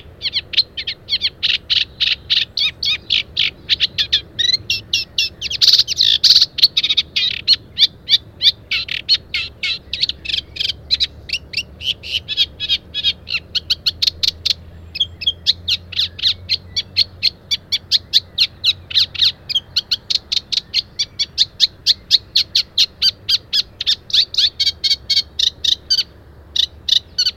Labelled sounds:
Eurasian Reed Warbler (Acrocephalus scirpaceus)
- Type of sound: song